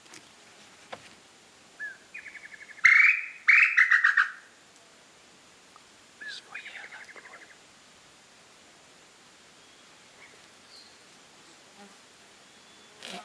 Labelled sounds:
Tataupa Tinamou (Crypturellus tataupa)
- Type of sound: song
- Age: adult
- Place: Sinop, Cascalheiras - Mato Grosso, Brazil
- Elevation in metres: 340
- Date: 2023-02-18 11:22
- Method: in the hand